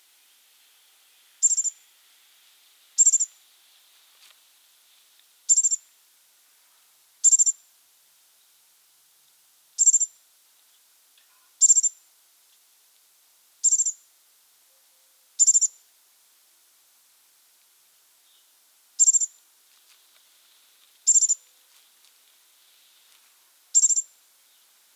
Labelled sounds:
American Bushtit (Psaltriparus minimus)
- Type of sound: song
- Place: Colorado (near Lafayette), Boulder County, Colorado, United States
- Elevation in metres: 1600
- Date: 2017-03-10 12:59
- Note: This is the vocalization that I believe corresponds to song in the species. A male teed up on a branch was giving this "song" continually